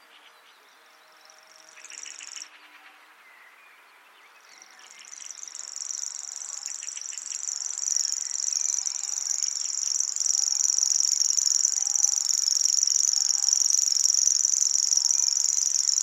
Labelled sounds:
Common Grasshopper Warbler (Locustella naevia)
- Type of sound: song
- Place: Rochefort, Namur, Région wallonne, Belgium
- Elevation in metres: 170
- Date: 2015-04-26 06:30